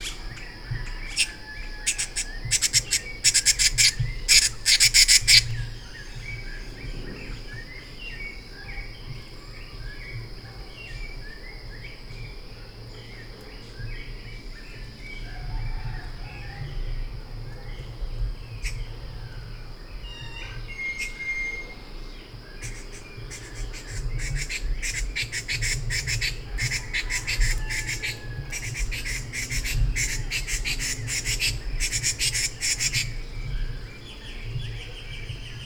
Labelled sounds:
Band-backed Wren (Campylorhynchus zonatus)
- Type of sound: call
- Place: Pacho Viejo, Emiliano Zapata, Veracruz, Mexico
- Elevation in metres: 1200
- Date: 2016-06-18 10:00
- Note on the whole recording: Parabolic Ornitronik